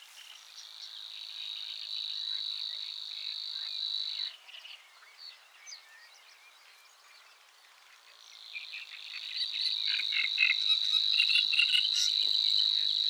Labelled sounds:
Savi's Warbler (Locustella luscinioides)
- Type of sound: song
- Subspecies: luscinioides
- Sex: male
- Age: adult
- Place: Unteres Odertal (Nationalpark)--Heuzugwiesen, Germany
- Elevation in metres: 0
- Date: 2023-05-30 19:30